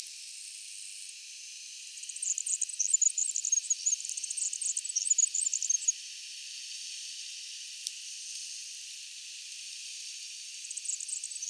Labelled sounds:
Grasshopper Sparrow (Ammodramus savannarum)
- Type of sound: song, alternate song
- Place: Reservoir Ridge Natural Area, Fort Collins, Larimer County, Colorado, United States
- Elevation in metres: 1600
- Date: 2017-07-12 09:00